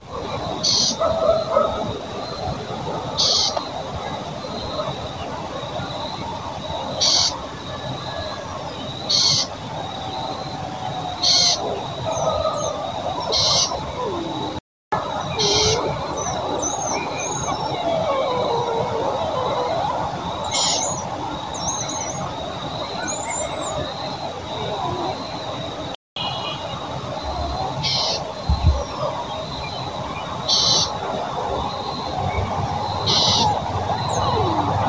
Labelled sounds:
Blyth's Reed Warbler (Acrocephalus dumetorum)
- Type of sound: alarm call
- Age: adult
- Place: Parbhani, Parbhani, Maharashtra, India
- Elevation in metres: 400
- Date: 2021-12-14 07:00